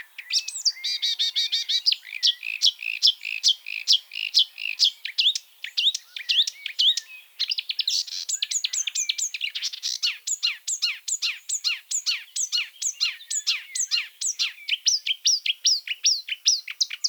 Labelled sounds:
Marsh Warbler (Acrocephalus palustris)
- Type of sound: song